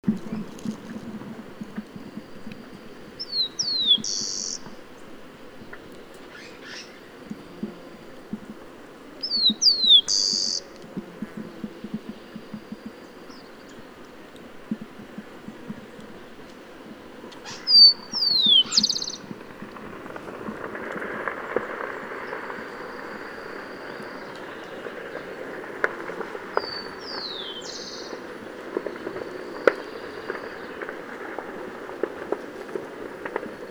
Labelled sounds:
Rufous-collared Sparrow (Zonotrichia capensis)
- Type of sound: song
- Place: Cueva Blanca, PN Yanachaga-Chemillen, Pasco, Peru
- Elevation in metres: 1600
- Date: 2010-08-17 10:34
- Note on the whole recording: the noise in the later part of the recording is a burning forest at the other side of the valley. Recorded on a CORBIDI expedition